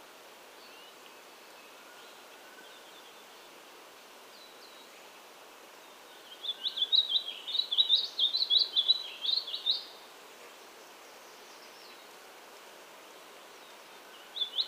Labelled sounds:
Brown-capped Vireo (Vireo leucophrys)
- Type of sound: song